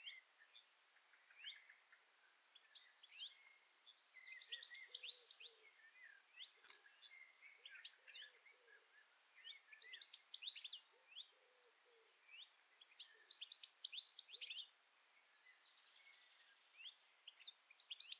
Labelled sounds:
European Goldfinch (Carduelis carduelis)
- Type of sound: song